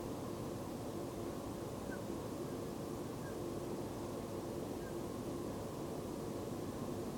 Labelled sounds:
Common Scoter (Melanitta nigra)
- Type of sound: call, flight call, nocturnal flight call
- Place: Great Britain (near Scopwick), Lincolnshire, England, United Kingdom
- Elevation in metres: 20
- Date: 2021-03-16 22:20
- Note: Recorder runs all night in garden in rural Lincolnshire. No modification to recording